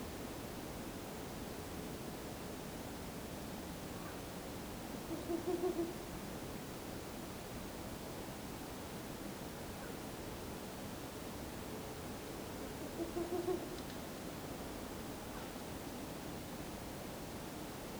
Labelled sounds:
Ural Owl (Strix uralensis)